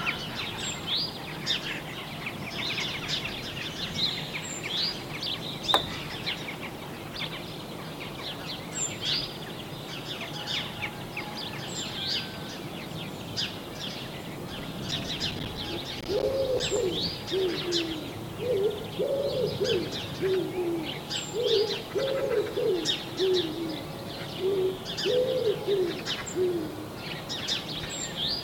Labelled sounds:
Common Wood Pigeon (Columba palumbus)
- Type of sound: song